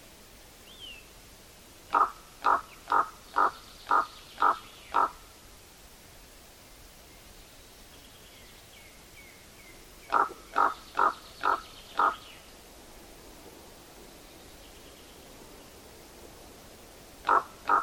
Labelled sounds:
Northern Raven (Corvus corax)
- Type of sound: call